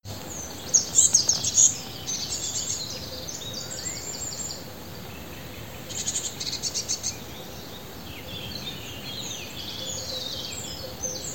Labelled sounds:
Great Tit (Parus major)
- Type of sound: alarm call
- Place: Cuenca Alta del Manzanares (near Soto del Real), Madrid, Comunidad de Madrid, Spain
- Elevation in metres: 1100
- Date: 2020-06-10 9:52